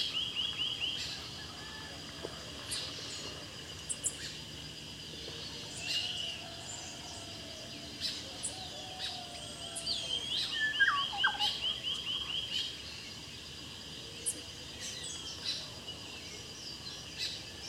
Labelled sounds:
Yellow-tufted Dacnis (Dacnis egregia)